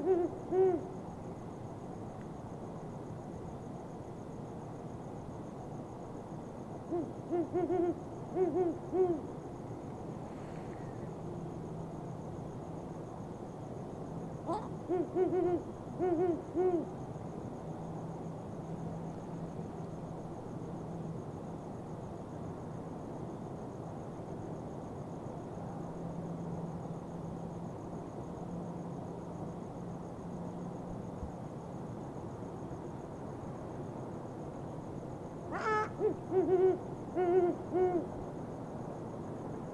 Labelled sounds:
Great Horned Owl (Bubo virginianus)
- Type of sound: call